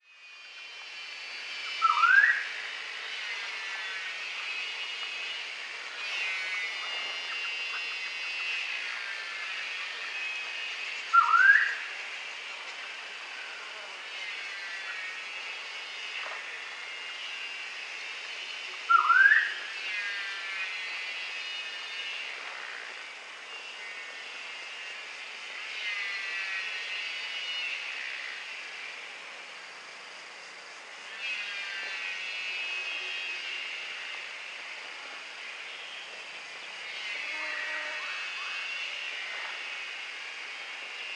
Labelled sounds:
Blue-naped Pitta (Hydrornis nipalensis)
- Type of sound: song
- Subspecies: hendeei
- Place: Wat Pa Doi Pha Kham, Wiang Kaen District, Chiang Rai, Thailand
- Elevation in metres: 450
- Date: 2023-04-25 18:08
- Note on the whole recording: Immediate response to playback - this is a cut of several playback responses. Habitat is bamboo and scrub with relict large trees not far from forest edge. Pitta silhouette seen hopping across the ashy floor of a recently burned bamboo stand. Very recently burned - after dark some larger pieces were still glowing. Same individual as XC795693. Perhaps the mate of XC795698 which seemed to call in response to this song